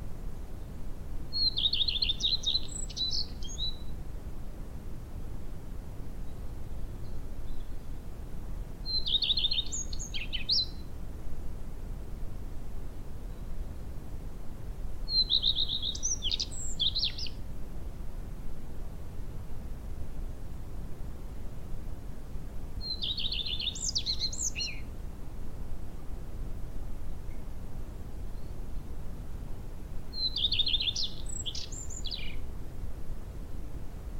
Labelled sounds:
Common Redstart (Phoenicurus phoenicurus)
- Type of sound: song